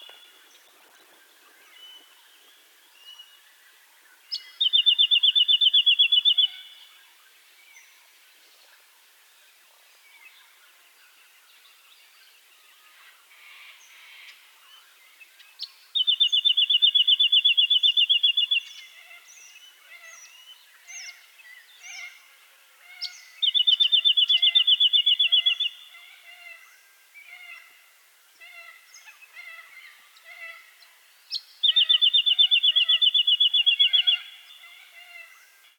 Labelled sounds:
Jacky Winter (Microeca fascinans)